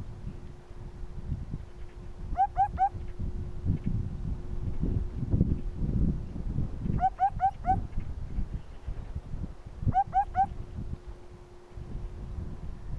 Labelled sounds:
Eurasian Hoopoe (Upupa epops)
- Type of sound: call